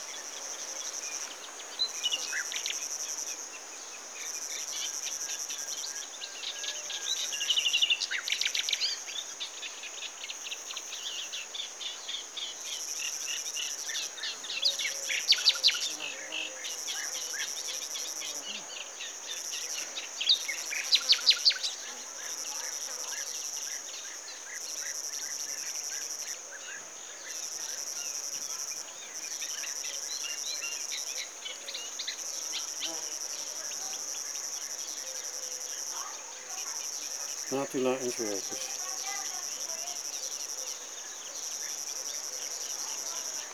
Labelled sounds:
Svercus palmetorum
- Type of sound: calling song
- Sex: male
- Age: adult
- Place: (Andalucia), NE El Rocio, along Arroyo de Palmosa, 2014-05-11 loc.4, Spain
- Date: 2014-05-11 18:42